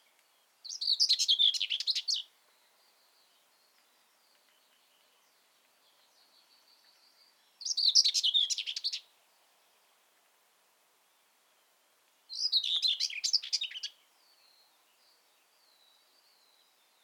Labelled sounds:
Common Whitethroat (Curruca communis)
- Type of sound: song